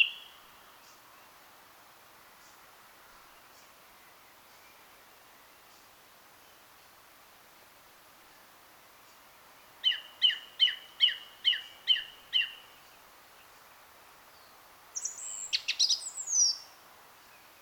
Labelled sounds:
Song Thrush (Turdus philomelos)
- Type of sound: song